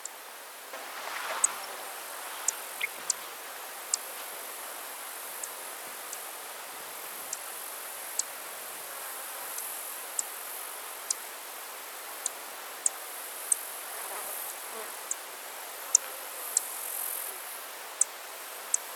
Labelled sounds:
Savannah Sparrow (Passerculus sandwichensis)
- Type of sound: call
- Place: Soapstone Prairie Natural Area, Colorado, United States
- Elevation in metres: 1800
- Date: 2016-07-23 11:01
- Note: Bird calling from near the ground in dry short grass prairie